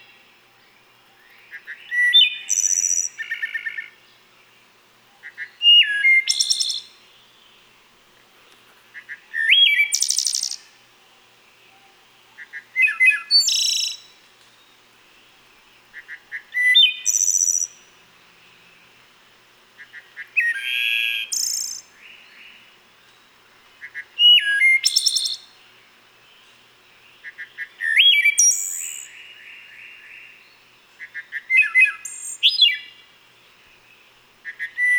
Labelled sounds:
Wood Thrush (Hylocichla mustelina)
- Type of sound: dawn song